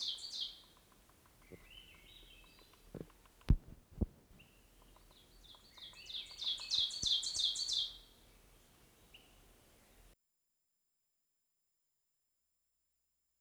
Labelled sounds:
Ovenbird (Seiurus aurocapilla)
- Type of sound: song